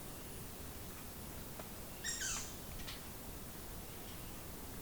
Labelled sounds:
Slaty-capped Flycatcher (Leptopogon superciliaris)
- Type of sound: song
- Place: Finca Buenos Aires, Vereda Los Alpes, Recetor, Casanare, Colombia
- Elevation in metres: 2050
- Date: 2015-04-13 08:55